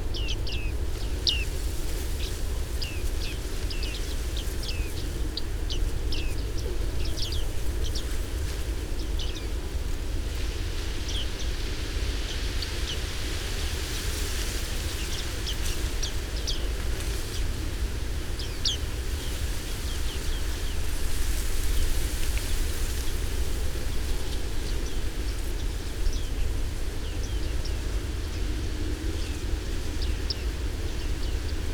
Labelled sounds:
Bearded Reedling (Panurus biarmicus)
- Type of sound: call